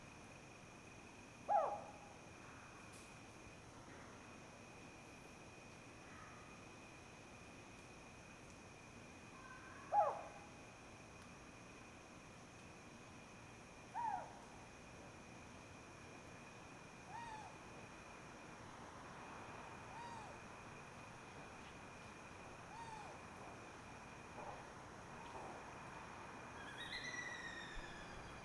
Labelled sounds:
Collared Scops Owl (Otus lettia)
- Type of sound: call, song
- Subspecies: glabripes
- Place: Taiwan (near Jiji), Nantou County, Taiwan Province, Taiwan
- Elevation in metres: 260
- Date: 2021-03-10 18:58